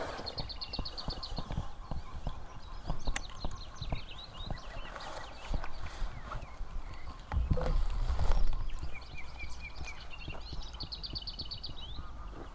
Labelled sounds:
Lesser Whitethroat (Curruca curruca)
- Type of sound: song
- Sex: male
- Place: Region Hannover (near Uetze), Niedersachsen, Germany
- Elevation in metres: 50
- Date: 2021-04-30 12:59
- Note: Olympus LS-P2- recording not modified